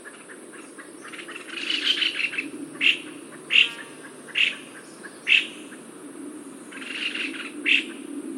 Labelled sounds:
White-bibbed Babbler (Stachyris thoracica)
- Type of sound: call
- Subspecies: orientalis
- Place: Licin, Kabupaten Banyuwangi, Jawa Timur, Indonesia
- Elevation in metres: 1700
- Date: 2017-06-24 09:00